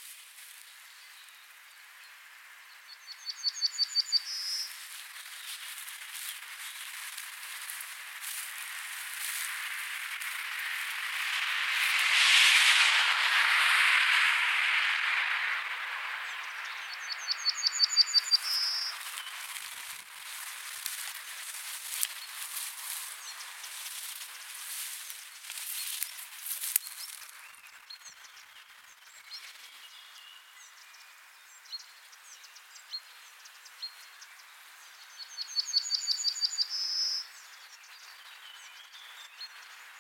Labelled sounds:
Yellowhammer (Emberiza citrinella)
- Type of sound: song